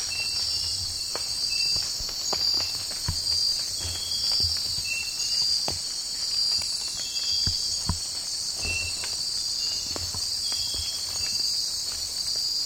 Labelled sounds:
Spectacled Owl (Pulsatrix perspicillata)